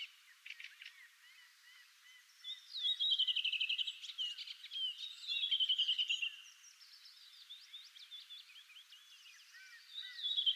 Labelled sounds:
Redwing (Turdus iliacus)
- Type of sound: song